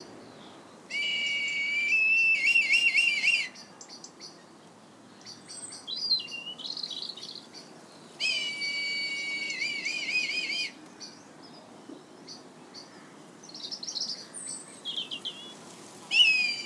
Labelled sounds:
Red Kite (Milvus milvus)
- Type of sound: call
- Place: Hessay, York, England, United Kingdom
- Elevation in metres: 20
- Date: 2023-05-22 10:00